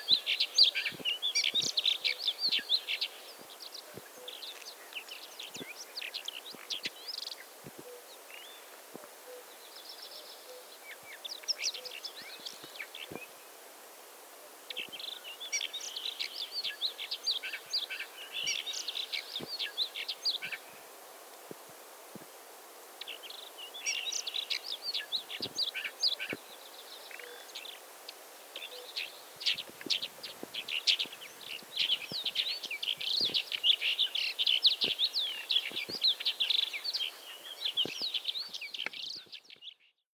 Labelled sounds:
Alpine Accentor (Prunella collaris)